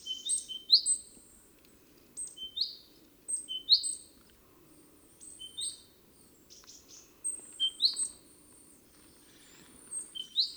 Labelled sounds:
Great Tit (Parus major)
- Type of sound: lekking/play